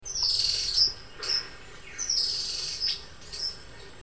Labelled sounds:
American Pygmy Kingfisher (Chloroceryle aenea)
- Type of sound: song
- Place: Awala-Yalimapo, French Guiana
- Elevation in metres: 1
- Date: 2006-06-07